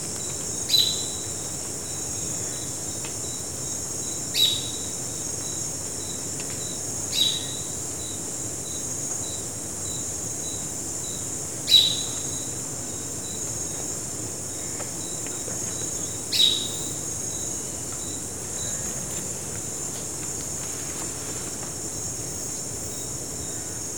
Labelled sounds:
Zeledon's Antbird (Percnostola zeledoni)
- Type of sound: song
- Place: Reserva La Bonga, Mutatá, Antioquia, Colombia
- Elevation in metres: 550
- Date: 2019-05-20 09:36